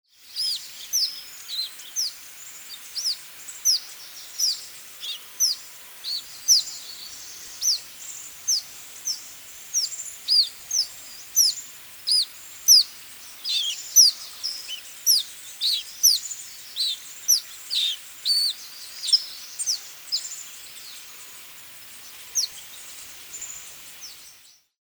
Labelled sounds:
Black Phoebe (Sayornis nigricans)
- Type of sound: begging call
- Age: juvenile
- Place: Monument Rd and nearby trails, Tijuana River Valley, San Diego, California, United States
- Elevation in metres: 10
- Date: 2020-07-19 09:38
- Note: perched alone but adult nearby, full size but yellow gape still present, flew after adult after recording